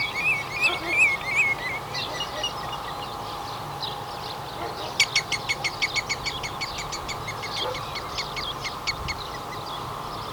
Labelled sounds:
Common Redshank (Tringa totanus)
- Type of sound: flight call
- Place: Cabanas de Tavira (near Cabanas), Tavira, Faro, Portugal
- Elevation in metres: 0
- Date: 2019-05-04 11:16